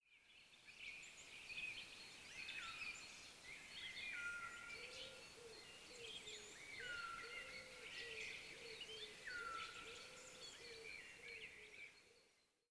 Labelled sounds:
Eurasian Pygmy Owl (Glaucidium passerinum)
- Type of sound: call
- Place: Gmina Dubeninki (near Czarnowo Średnie), gołdapski, Warmińsko-Mazurskie, Poland
- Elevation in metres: 190
- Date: 2020-03-27 05:30